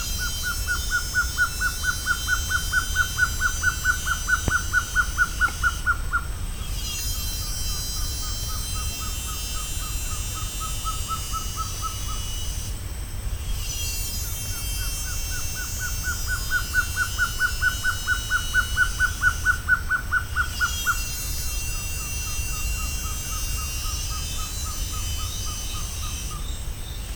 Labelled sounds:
Gartered Trogon (Trogon caligatus)
- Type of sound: song